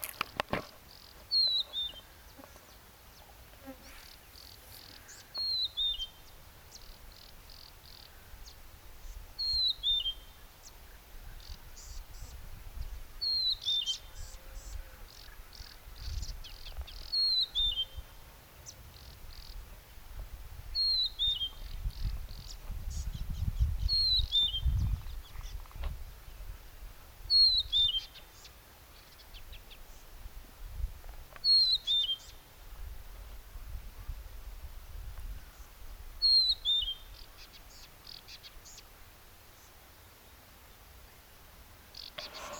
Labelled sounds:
Rufous-naped Lark (Mirafra africana)
- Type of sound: song